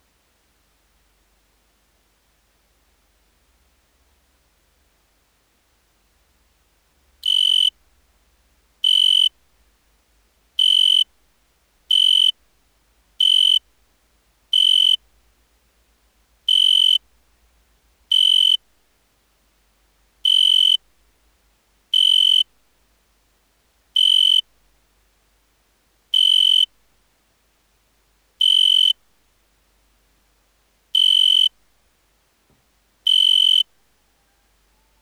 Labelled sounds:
Tree Cricket (Oecanthus pellucens)
- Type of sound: calling song